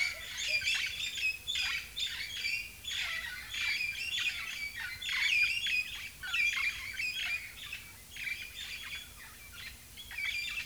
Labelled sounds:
Red-lored Amazon (Amazona autumnalis)
- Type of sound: call